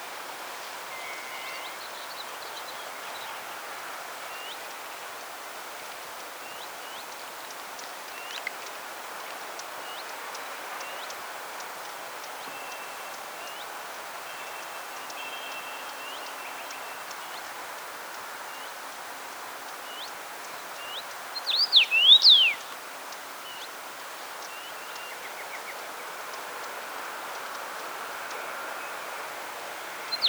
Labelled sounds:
Common Rosefinch (Carpodacus erythrinus)